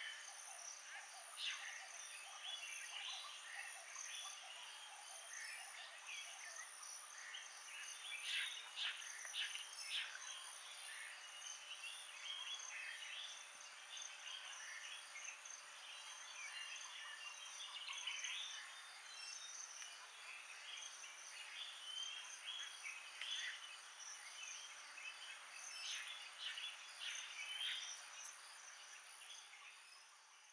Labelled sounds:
White-crowned Robin-Chat (Cossypha albicapillus)